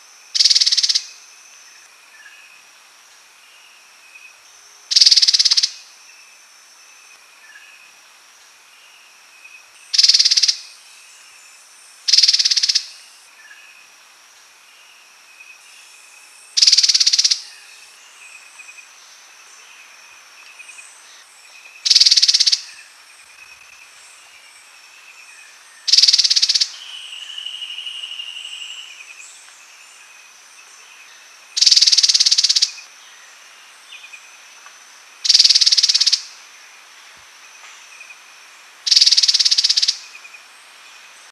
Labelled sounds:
Scalloped Antbird (Myrmoderus ruficauda)